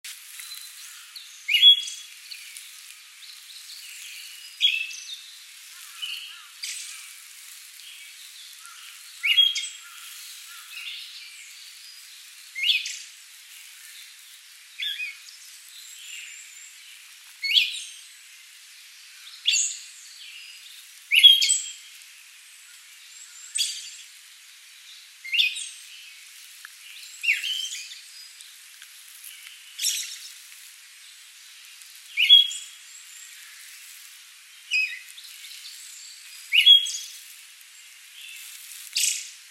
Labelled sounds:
Siberian Thrush (Geokichla sibirica)
- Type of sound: song
- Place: Sakata, Yamagata, Japan
- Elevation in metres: 60
- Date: 2021-05-20 05:30